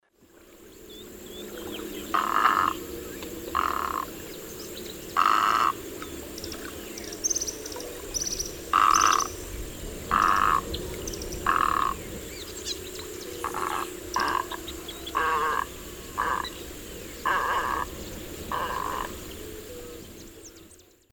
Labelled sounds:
Great Egret (Ardea alba)
- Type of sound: call, flight call
- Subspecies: egretta
- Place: Manabí: La Segua marsh (Chone lakes), Ecuador
- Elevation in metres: 20